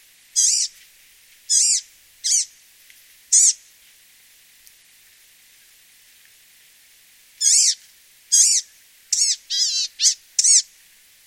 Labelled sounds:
Blue-grey Gnatcatcher (Polioptila caerulea)
- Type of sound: song
- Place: Chinle, Apache County, Arizona, United States
- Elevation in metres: 1700
- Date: 2015-05-07 14:15
- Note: Recorded with Sennheiser ME64 /K6 microphone & Olympus LS-14 recorder. Modifications: Removed Frequency Band 0-1800; Took out noise in between series of notes; Amplified 15 dB Same individual as XC253946 & XC253948 Note: This recording is 13:15 Arizona Time